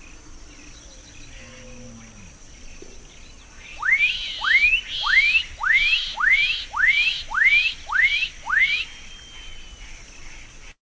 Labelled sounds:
Black-capped Donacobius (Donacobius atricapilla)